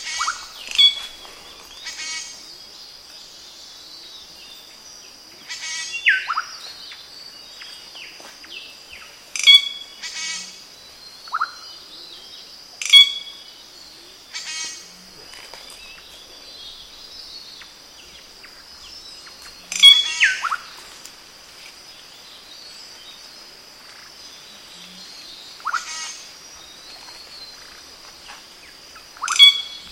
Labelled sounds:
Sulawesi Drongo (Dicrurus montanus)